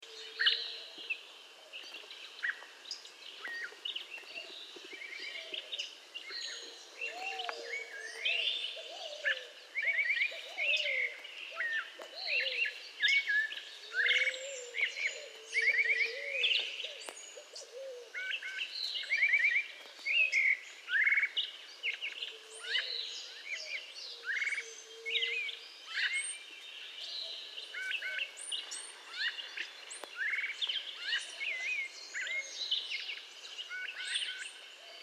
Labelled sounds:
White-throated Thrush (Turdus assimilis)
- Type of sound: call, song
- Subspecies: lygrus
- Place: Reserva Ecológica Sierra de San Juan--La Noria, Nayarit, Mexico
- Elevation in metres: 1300
- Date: 2019-04-26 07:21